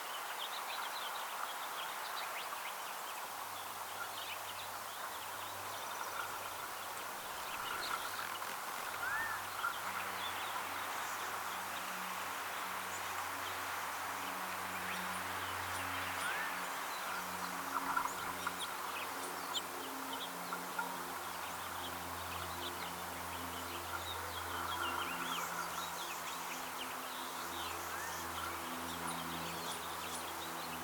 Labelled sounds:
Anna's Hummingbird (Calypte anna)
- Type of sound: call